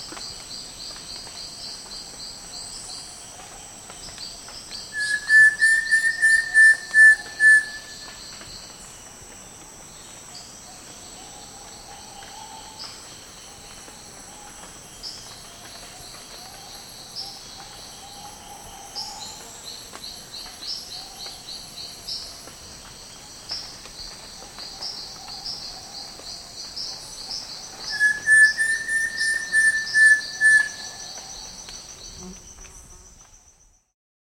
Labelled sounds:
Streak-chested Antpitta (Hylopezus perspicillatus)
- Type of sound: song